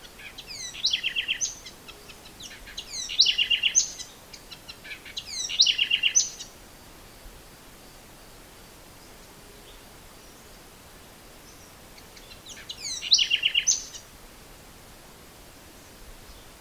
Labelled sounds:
House Wren (Troglodytes aedon)
- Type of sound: song
- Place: Reserva El Jaguar, Jinotega, Nicaragua
- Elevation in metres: 1300
- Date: 2015-08-18 09:30